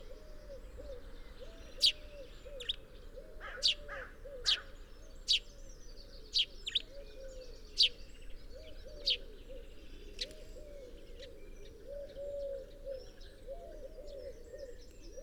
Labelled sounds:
Eurasian Tree Sparrow (Passer montanus)
- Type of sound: call, flight call
- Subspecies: montanus
- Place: Ryedale District, (near Helperthorpe), North Yorkshire, England, United Kingdom
- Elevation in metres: 80
- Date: 2019-03-24 07:36